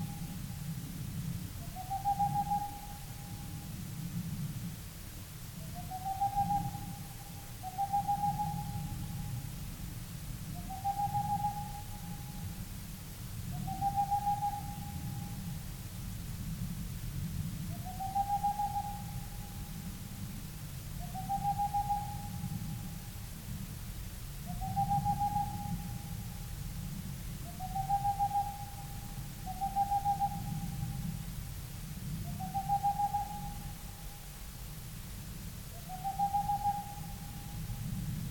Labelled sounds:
Boreal Owl (Aegolius funereus)
- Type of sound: song